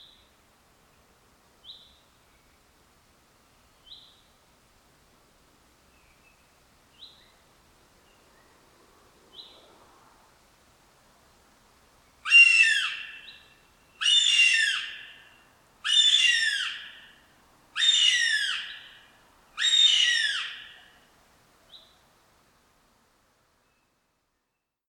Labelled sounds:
Northern Goshawk (Accipiter gentilis)
- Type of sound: begging call